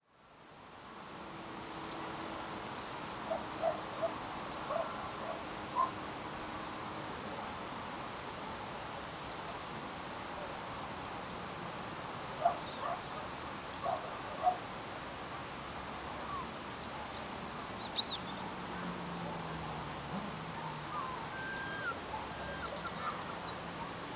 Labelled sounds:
Western Yellow Wagtail (Motacilla flava)
- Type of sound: call
- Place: Cabanas de Tavira (near Cabanas), Tavira, Faro, Portugal
- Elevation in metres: 0
- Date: 2020-03-09 18:39